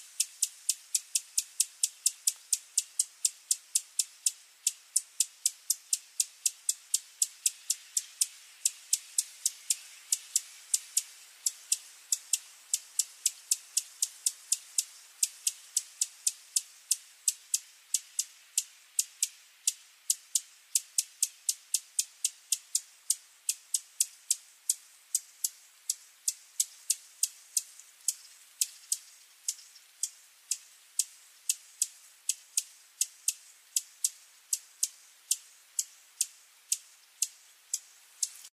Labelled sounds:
Anna's Hummingbird (Calypte anna)
- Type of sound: call